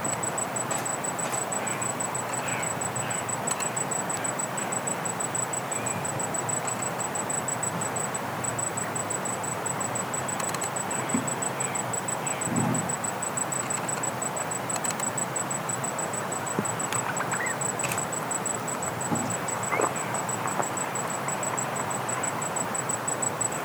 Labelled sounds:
Palkachupa Cotinga (Phibalura boliviana)
- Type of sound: call